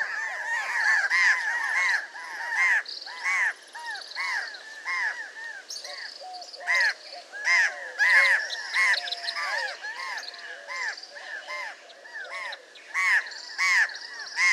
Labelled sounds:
Sinaloa Crow (Corvus sinaloae)
- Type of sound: call